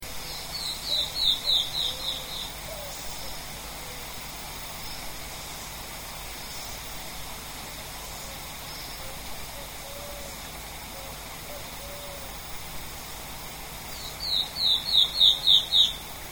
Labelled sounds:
Star-throated Antwren (Rhopias gularis)
- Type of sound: song
- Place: Parque do Zizo, Sao Paulo State, Brazil
- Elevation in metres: 630
- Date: 2005-12-06 8:30